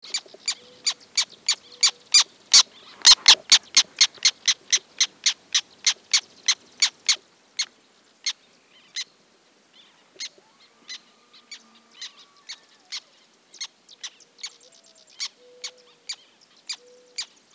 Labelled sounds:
Black Tern (Chlidonias niger)
- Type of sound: alarm call
- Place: Glacial Lakes State Park, Pope County, Minnesota, United States
- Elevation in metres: 380
- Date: 2018-07-24 06:00
- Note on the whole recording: A bird hovering over me and sometimes swooping down at me while calling in an agitated manner